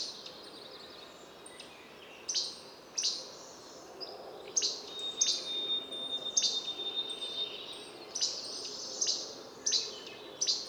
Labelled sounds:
Least Flycatcher (Empidonax minimus)
- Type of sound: call